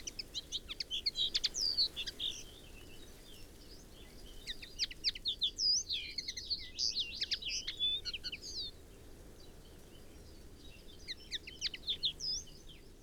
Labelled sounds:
Common Linnet (Linaria cannabina)
- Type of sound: song